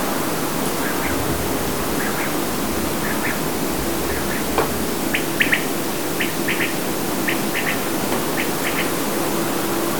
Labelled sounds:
Common Quail (Coturnix coturnix)
- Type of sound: nocturnal flight call
- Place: Amersfoort, Amersfoort, Utrecht, Netherlands
- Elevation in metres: 10
- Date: 2021-05-10 03:45